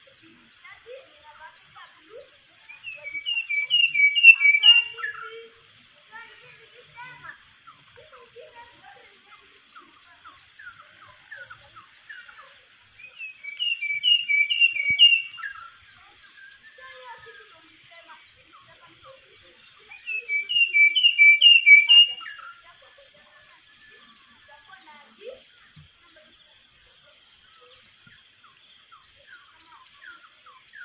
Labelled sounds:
Rüppell's Robin-Chat (Cossypha semirufa)
- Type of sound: imitation